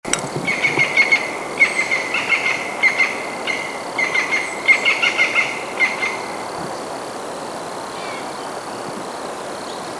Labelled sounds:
European Green Woodpecker (Picus viridis)
- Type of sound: flight call
- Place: Savigny-lès-Beaune, Côte-d'Or, Bourgogne Franche-Comté, France
- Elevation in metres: 260
- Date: 2016-08-10 08:00